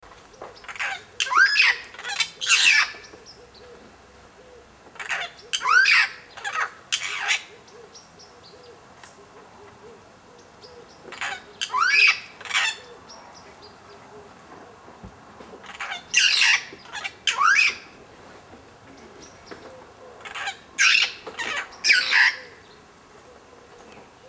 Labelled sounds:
Burchell's Starling (Lamprotornis australis)
- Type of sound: song
- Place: Maun Rest Camp, Ngamiland East, North West, Botswana
- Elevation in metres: 950
- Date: 2007-01-07 14:00
- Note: Singing from a large tree